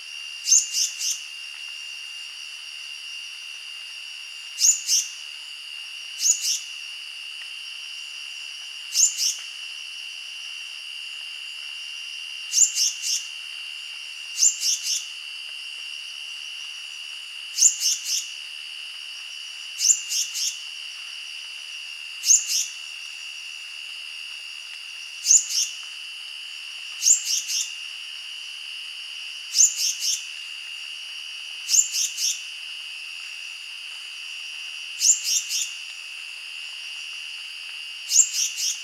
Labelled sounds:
Black-naped Monarch (Hypothymis azurea)